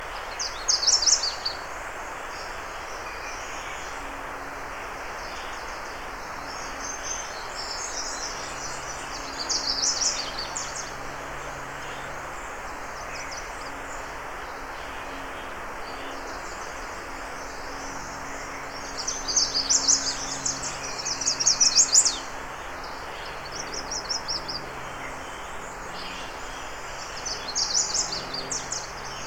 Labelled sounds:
Chestnut-sided Warbler (Setophaga pensylvanica)